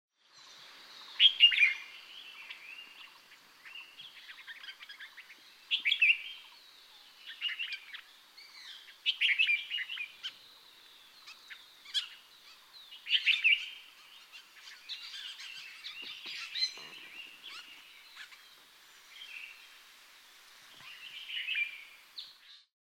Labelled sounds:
Himalayan Bulbul (Pycnonotus leucogenys)
- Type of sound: song
- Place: Mohan area, Corbett NP buffer zone, Uttarakhand, India
- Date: 2019-04-10 17:30